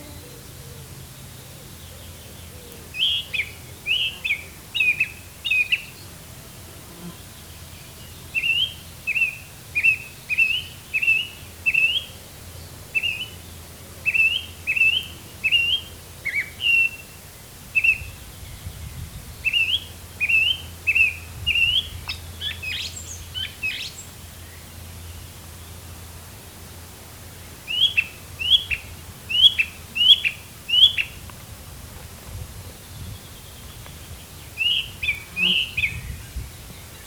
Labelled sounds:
Song Thrush (Turdus philomelos)
- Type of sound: song